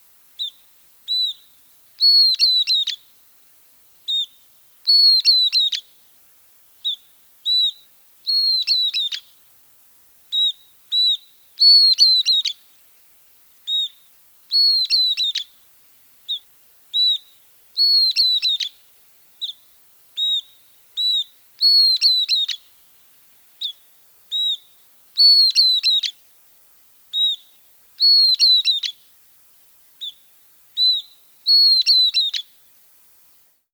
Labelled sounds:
Northern Beardless Tyrannulet (Camptostoma imberbe)
- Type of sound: dawn song